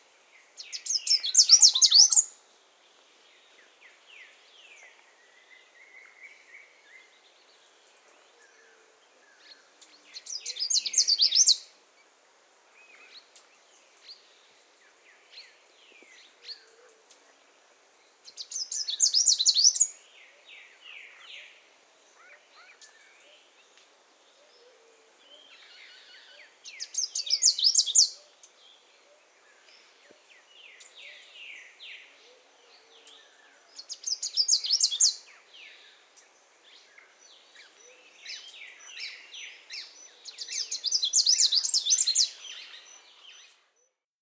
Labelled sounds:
Chestnut-capped Warbler (Basileuterus delattrii)
- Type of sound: song
- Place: Mana Dulce, Cundinamarca, Colombia
- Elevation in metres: 380
- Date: 2020-04-12 07:35